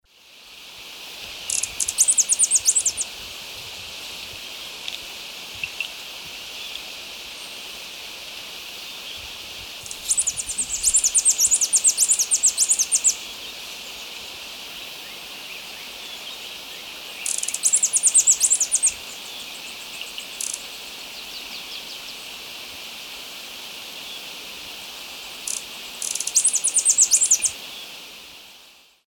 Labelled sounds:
Tyrian Metaltail (Metallura tyrianthina)
- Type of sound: call, agitated calls
- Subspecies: tyrianthina
- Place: Zamora-Chinchipe: Tapichalaca reserve, Quebrada Honda, Ecuador
- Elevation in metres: 2500
- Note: Moore et al. 2013: Bird Sounds of Ecuador DVD 2 males perched and hovering